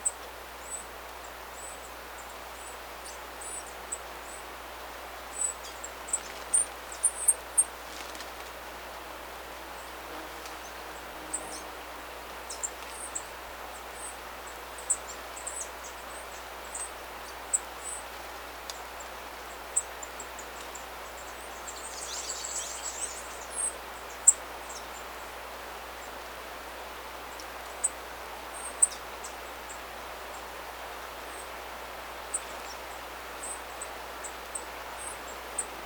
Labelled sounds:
Golden-crowned Tanager (Iridosornis rufivertex)
- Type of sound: call